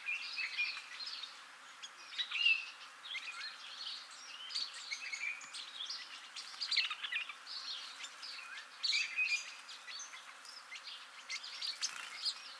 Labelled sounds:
Orange River White-eye (Zosterops pallidus)
- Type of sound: call